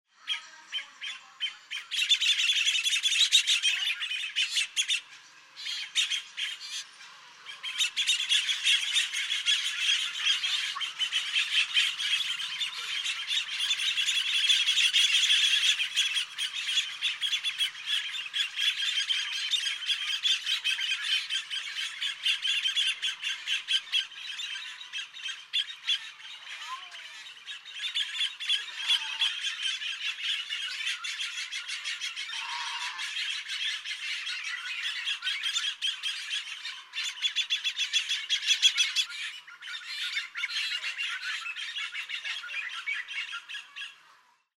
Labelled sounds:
White-billed Buffalo Weaver (Bubalornis albirostris)
- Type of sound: call
- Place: Brufut, Kombo North, West Coast Region, Gambia
- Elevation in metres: 20
- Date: 2018-06-18 12:00